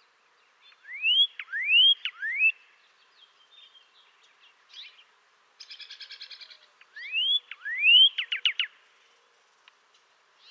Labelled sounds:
Pyrrhuloxia (Cardinalis sinuatus)
- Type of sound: song